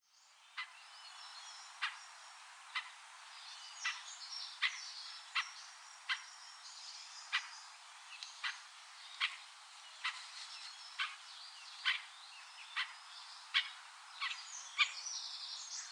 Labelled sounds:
Siberian Rubythroat (Calliope calliope)
- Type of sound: call, song
- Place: Hoogwoud, Albrecht van Beierenstraat (near Hoogwoud), Opmeer, Noord-Holland, Netherlands
- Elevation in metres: 0
- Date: 2016-02-28 08:00
- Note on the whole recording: Modification: filtered Habitat: shrubs Plumage: male, second calenderyear